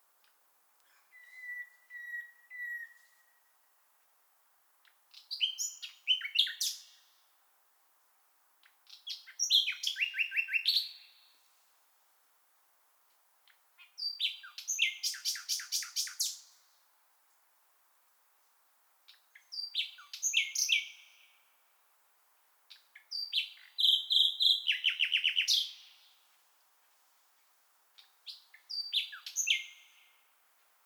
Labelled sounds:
Common Nightingale (Luscinia megarhynchos)
- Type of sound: song